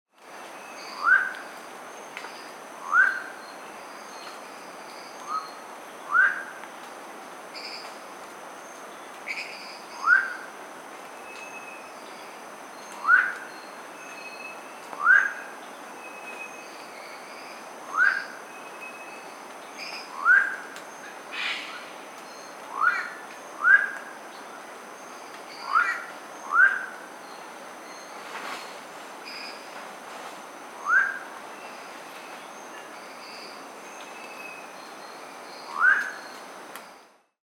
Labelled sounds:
Long-tailed Myna (Mino kreffti)
- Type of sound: call
- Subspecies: kreffti
- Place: Near Tohei, Kunua District, Autonomous Region of Bougainville, Papua New Guinea
- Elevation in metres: 275
- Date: 2019-10-17 07:15